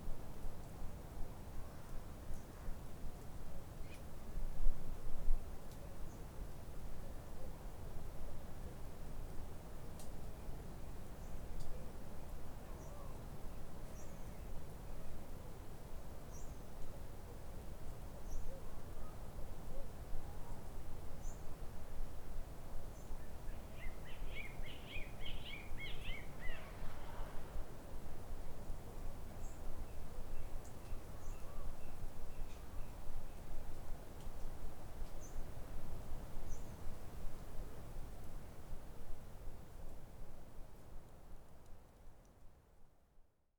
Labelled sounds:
Chatham Snipe (Coenocorypha pusilla)